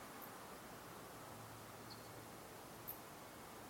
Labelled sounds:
Ortolan Bunting (Emberiza hortulana)
- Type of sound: flight call, nocturnal flight call
- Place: Bidasoaldea (near Hondarribia), Gipuzkoa, Euskadi, Spain
- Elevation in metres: 10
- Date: 2021-09-07 02:00